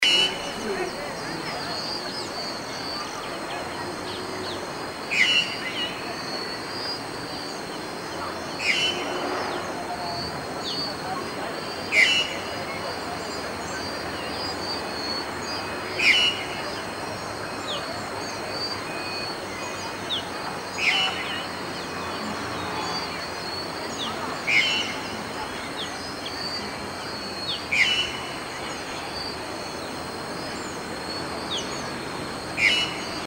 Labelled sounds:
Splendid Starling (Lamprotornis splendidus)
- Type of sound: call
- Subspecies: splendidus
- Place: Hotel Mondial, Bamenda, Cameroon
- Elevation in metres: 1300
- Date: 2012-04-02